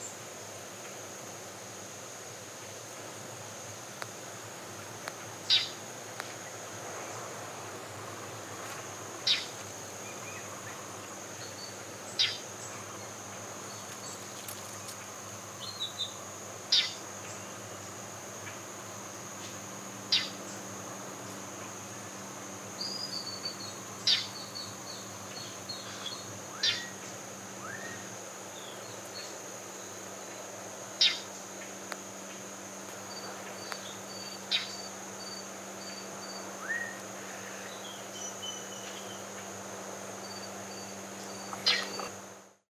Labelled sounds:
Yellow-breasted Chat (Icteria virens)
- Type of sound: call